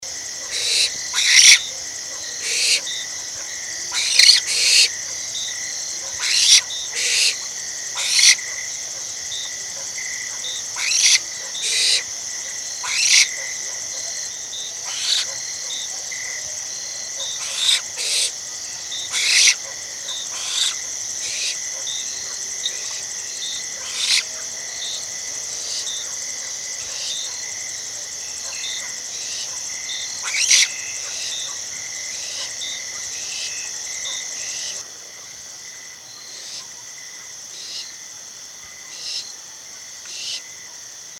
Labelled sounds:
American Barn Owl (Tyto furcata)
- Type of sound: begging call
- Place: CEPLAC Una, Una, Bahia, Brazil
- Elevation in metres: 80
- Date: 2008-06-22 17:50